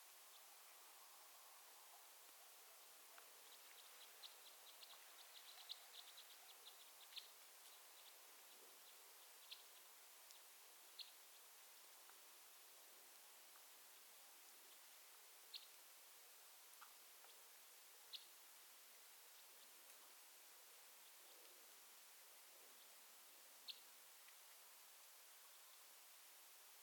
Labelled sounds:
Red Crossbill (Loxia curvirostra)
- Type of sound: call, flight call
- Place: Stari Grad Sarajevo (near Sarajevo), Kanton Sarajevo, Federacija Bosne i Hercegovine, Bosnia Herzegovina
- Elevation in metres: 1100
- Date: 2018-01-23 10:30